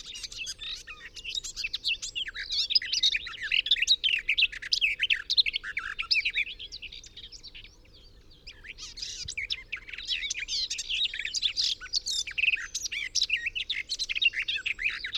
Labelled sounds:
Garden Warbler (Sylvia borin)
- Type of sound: song